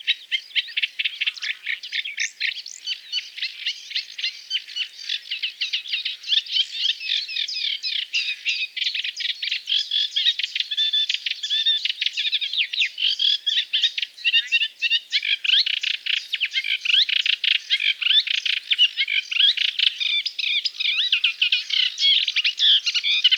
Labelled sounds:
Eurasian Reed Warbler (Acrocephalus scirpaceus)
- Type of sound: song